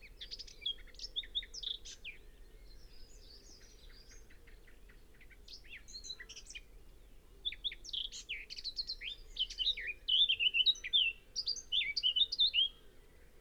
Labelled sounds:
Eurasian Blackcap (Sylvia atricapilla)
- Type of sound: song